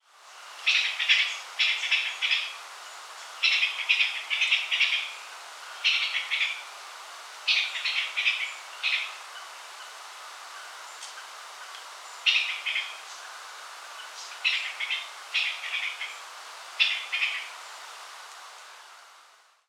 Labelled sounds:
Bay Woodpecker (Blythipicus pyrrhotis)
- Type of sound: call
- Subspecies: pyrrhotis
- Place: Gaoligongshan National Nature Reserve, China
- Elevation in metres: 1800
- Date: 2019-12-28 08:00